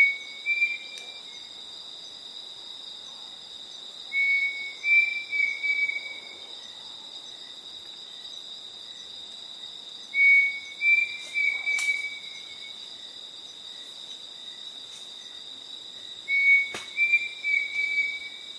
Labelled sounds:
Pavonine Cuckoo (Dromococcyx pavoninus)
- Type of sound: song